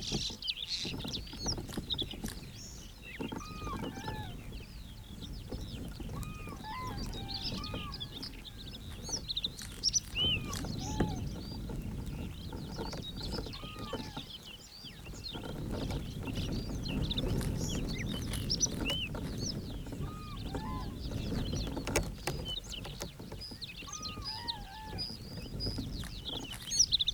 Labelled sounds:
Bluethroat (Luscinia svecica)
- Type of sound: song